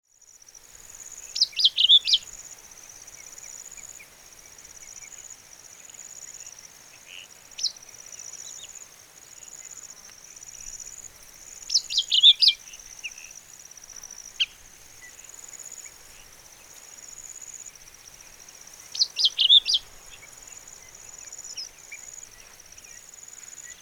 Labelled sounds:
Cape Wagtail (Motacilla capensis)
- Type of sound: song
- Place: Chikuni, Bangweulu, Zambia
- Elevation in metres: 1200
- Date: 2020-07-23